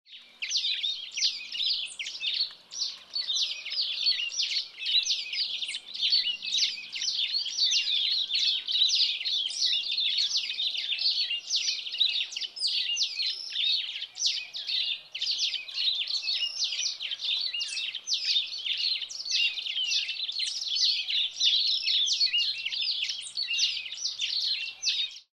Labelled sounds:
Cape Sparrow (Passer melanurus)
- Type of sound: song
- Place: Calvinia, Northern Cape, South Africa
- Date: 2017-09-20 06:30